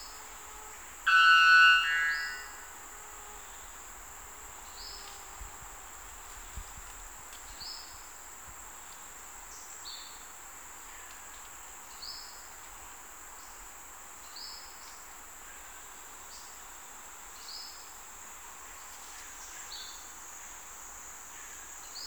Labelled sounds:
White Bellbird (Procnias albus)
- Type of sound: song